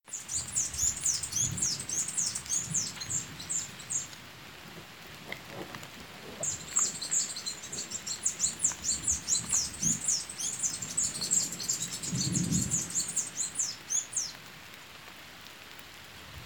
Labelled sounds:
Oleaginous Hemispingus (Sphenopsis frontalis)
- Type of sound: call
- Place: San Sebastián de La Castellana, municipio El Retiro, departamento de Antioquia, Colombia
- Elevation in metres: 2800
- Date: 2018-03-25 15:25